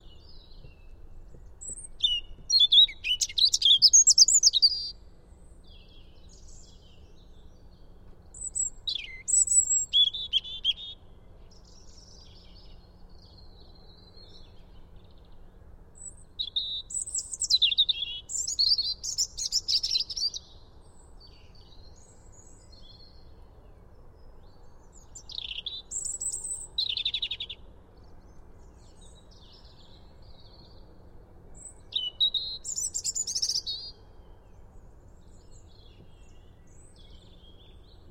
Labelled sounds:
European Robin (Erithacus rubecula)
- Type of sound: song
- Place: F44 - LA-CHAPELLE-SUR-ERDRE, center, France
- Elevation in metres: 30
- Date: 2016-01-01 07:00
- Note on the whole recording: wildtronics, duet